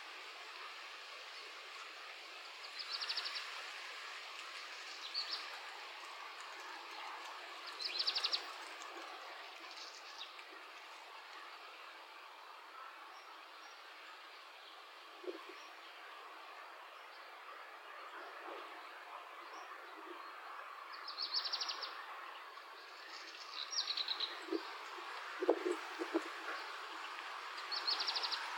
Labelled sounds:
Black Redstart (Phoenicurus ochruros)